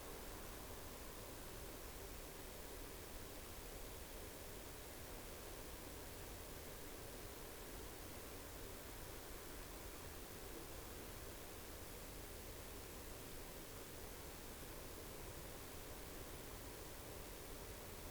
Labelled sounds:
Tawny Owl (Strix aluco)
- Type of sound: song